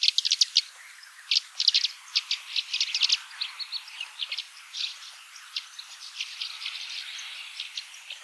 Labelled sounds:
Greater Short-toed Lark (Calandrella brachydactyla)
- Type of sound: flight call
- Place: Hyères, Var, Provence-Alpes-Côte d'Azur, France
- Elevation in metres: 0
- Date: 2017-04-26 08:00